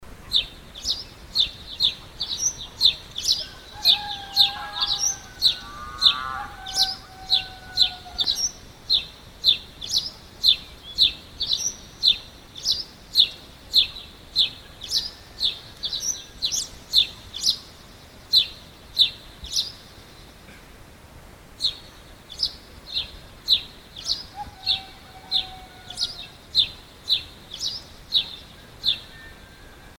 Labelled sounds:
Spanish Sparrow (Passer hispaniolensis)
- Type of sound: song
- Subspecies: hispaniolensis
- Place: Santiago, Cape Verde
- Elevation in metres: 320
- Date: 2016-04-28 14:00